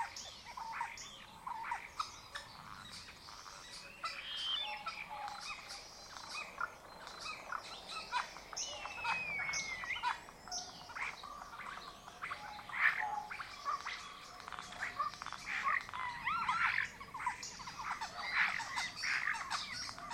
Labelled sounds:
Common Starling (Sturnus vulgaris)
- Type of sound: song